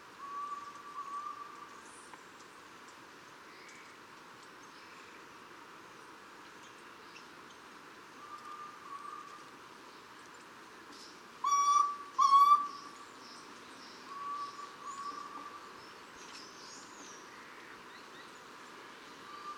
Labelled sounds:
White-throated Antpitta (Grallaria albigula)
- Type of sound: song